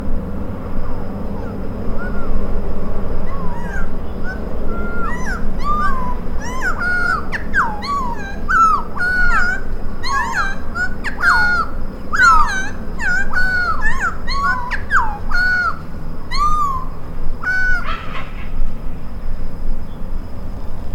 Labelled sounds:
New Guinea Friarbird (Philemon novaeguineae)
- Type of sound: duet
- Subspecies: novaeguineae
- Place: Waigani, Port Moresby, National Capital District, Papua New Guinea
- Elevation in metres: 60
- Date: 2019-11-01 09:30
- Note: Duet in lower canopy of big raintree in garden at Waigani. Some traffic noise and bang at end